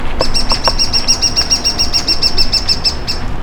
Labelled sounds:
Lesser Spotted Woodpecker (Dryobates minor)
- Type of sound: song
- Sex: male
- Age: adult
- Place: Villa Borghese, Italy
- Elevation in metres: 50
- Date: 2021-07-05 09:00